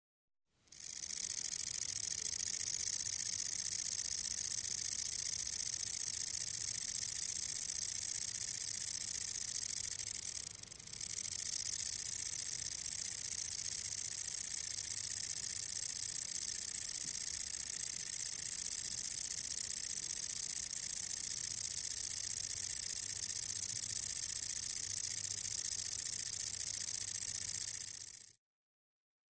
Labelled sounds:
Long-winged Conehead (Conocephalus fuscus)
- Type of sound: song
- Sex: male
- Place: Ooij, Ubbergen, Gelderland, Netherlands
- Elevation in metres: 20
- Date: 1993-09-12 16:00